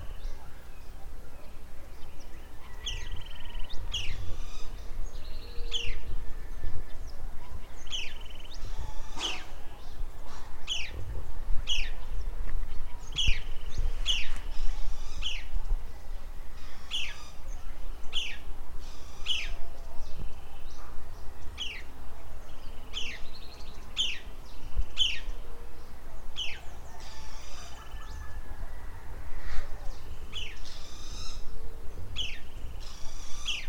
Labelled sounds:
Boat-billed Flycatcher (Megarynchus pitangua)